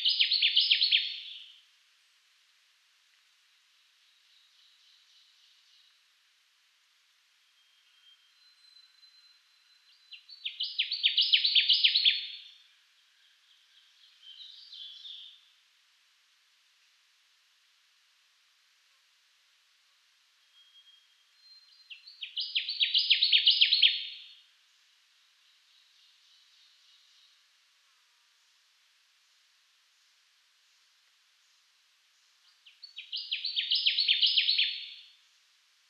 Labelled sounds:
Connecticut Warbler (Oporornis agilis)
- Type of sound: song